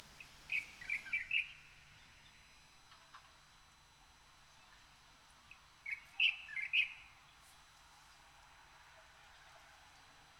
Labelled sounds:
Light-vented Bulbul (Pycnonotus sinensis)
- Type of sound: song
- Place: Honggu Tan, Nan Chang Shi, Jiang Xi Sheng, China
- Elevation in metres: 10
- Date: 2023-12-12 07:17